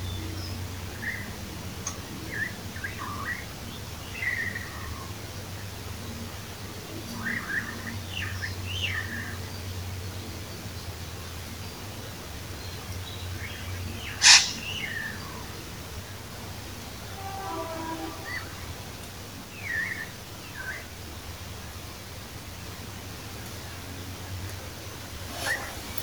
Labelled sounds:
Satin Bowerbird (Ptilonorhynchus violaceus)